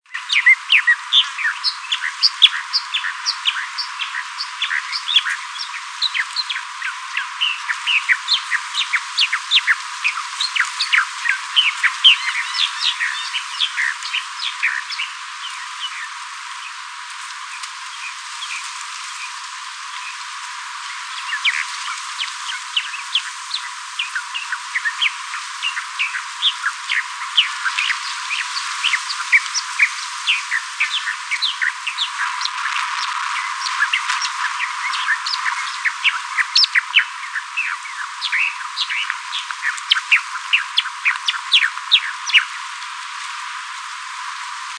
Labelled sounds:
Bahama Mockingbird (Mimus gundlachii)
- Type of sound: song
- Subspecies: gundlachii
- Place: Cayo Guillermo, Ciego de Avila, Cuba
- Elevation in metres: 5
- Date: 2011-04-09 17:00